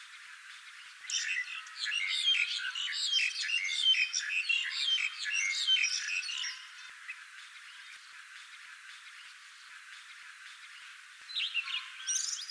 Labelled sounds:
Black-collared Starling (Gracupica nigricollis)
- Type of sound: song
- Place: Tambon Nai Mueang, Amphoe Mueang Nong Khai, Chang Wat Nong Khai, Thailand
- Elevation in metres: 160
- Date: 2017-01-27 07:30